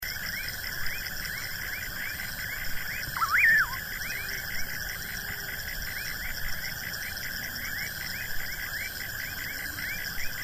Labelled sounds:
Pauraque (Nyctidromus albicollis)
- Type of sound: song
- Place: Estancia Virocay, Virasoro, Corrientes, Argentina
- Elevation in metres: 200
- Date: 2010-12-16 20:30